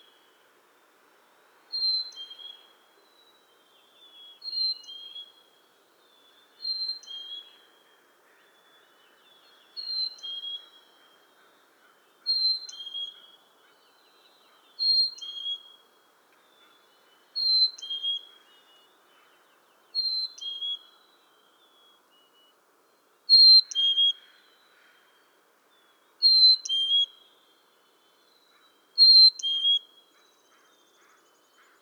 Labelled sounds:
Black-capped Chickadee (Poecile atricapillus)
- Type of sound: song